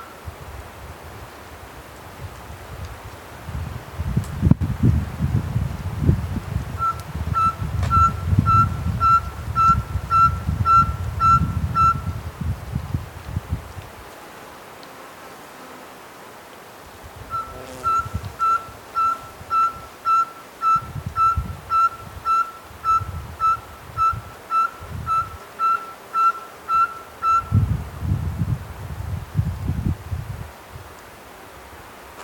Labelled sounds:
Yungas Pygmy Owl (Glaucidium bolivianum)
- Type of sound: song